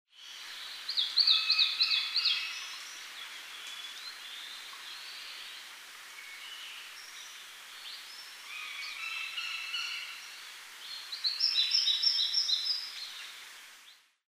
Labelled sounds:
Yellow-throated Woodland Warbler (Phylloscopus ruficapilla)
- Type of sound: song
- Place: Grootvaderbosch Nature reserve, Western Cape, South Africa
- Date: 2017-09-28 09:00